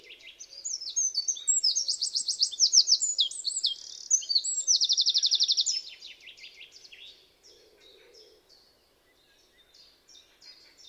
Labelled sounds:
Eurasian Wren (Troglodytes troglodytes)
- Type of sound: song
- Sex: male
- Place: Bernissart, Hainaut, Wallonie, Belgium
- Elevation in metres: 20
- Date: 2020-05-21 09:00